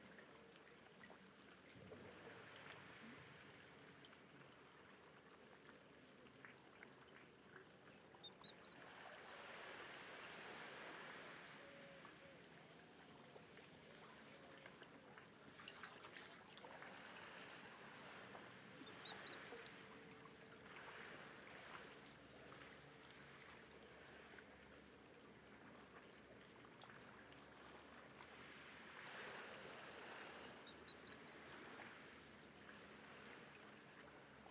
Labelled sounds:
Black Guillemot (Cepphus grylle)